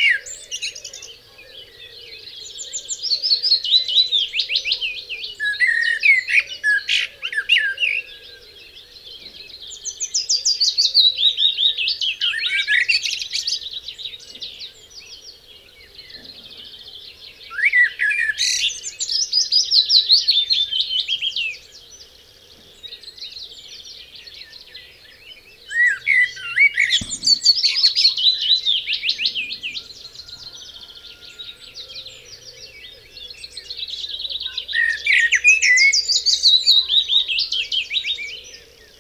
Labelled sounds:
Willow Warbler (Phylloscopus trochilus)
- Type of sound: song